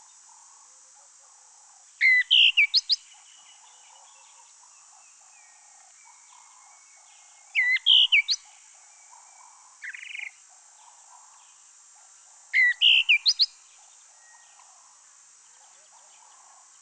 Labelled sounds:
Groundscraper Thrush (Turdus litsitsirupa)